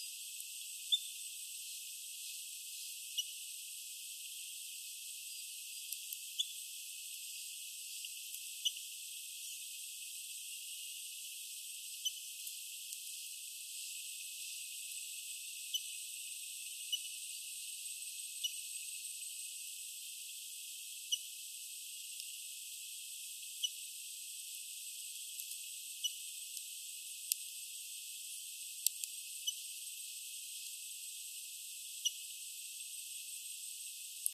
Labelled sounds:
Little Grebe (Tachybaptus ruficollis)
- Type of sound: call